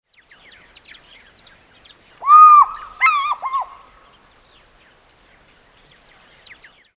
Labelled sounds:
African Fish Eagle (Haliaeetus vocifer)
- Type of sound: call
- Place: North Luangwa NP, Northern Province, Zambia
- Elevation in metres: 650
- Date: 2021-07-15